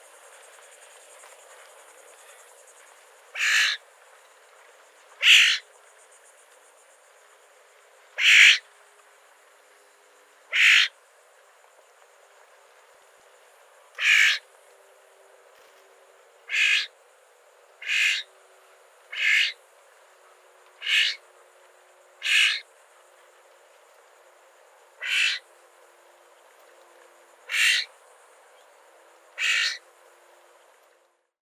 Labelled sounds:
Florida Scrub Jay (Aphelocoma coerulescens)
- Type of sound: call